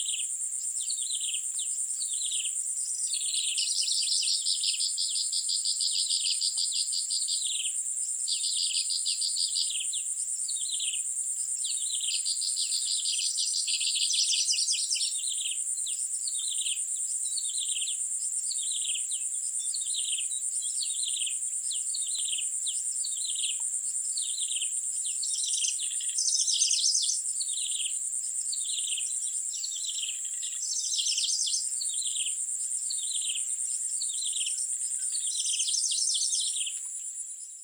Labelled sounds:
Pallas's Grasshopper Warbler (Helopsaltes certhiola)
- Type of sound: song